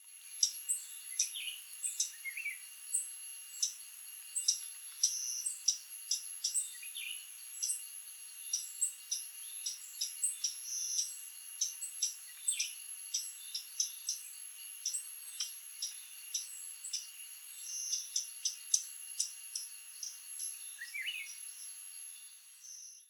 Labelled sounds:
Plain Flowerpecker (Dicaeum minullum)
- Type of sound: call
- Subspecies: olivaceum
- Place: Nakai (Nam Theun 2 surge shaft road), Khammouane, Laos
- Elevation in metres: 550
- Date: 2021-07-13 06:45